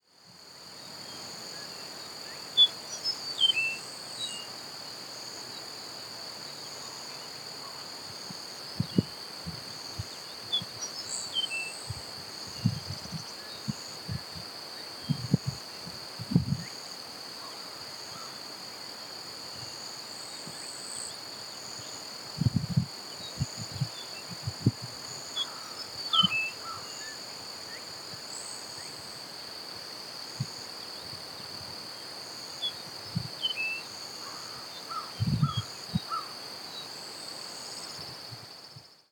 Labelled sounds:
Grasshopper Sparrow (Ammodramus savannarum)
- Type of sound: dawn song, song
- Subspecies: floridanus
- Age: adult
- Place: Avon Park Air Force Range, Highlands County, Florida, United States
- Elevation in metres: 20
- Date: 2022-05-09 07:07
- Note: Natural vocalizations of Grasshopper Sparrow in dry prairie habitat; ssp. presumed floridanus as this area has had recently released captive-bred floridanus GRSPs on territory Recorded using Motorola Edge 5G; edited with Audacity: high- and low-pass filter & volume amplification Dry prairie habitat, clear skies, 21°C